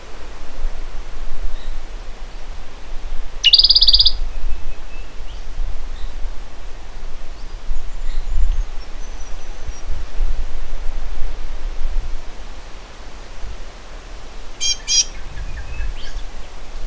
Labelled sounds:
Brown Honeyeater (Lichmera indistincta)
- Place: Lake Seppings, City of Albany, Western Australia, Australia
- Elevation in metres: 0
- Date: 2021-12-07 17:00
- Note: High-pass filter run in Audacity to remove some background noise